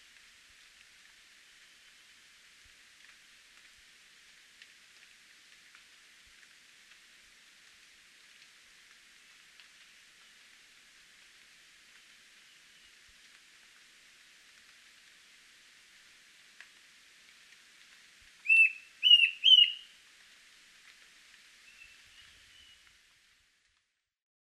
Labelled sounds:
Cundinamarca Antpitta (Grallaria kaestneri)
- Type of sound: song